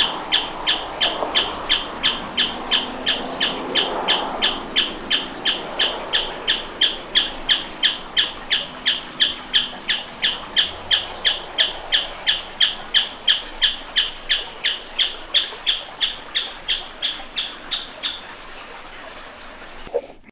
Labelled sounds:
Diamantina Tapaculo (Scytalopus diamantinensis)
- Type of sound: canto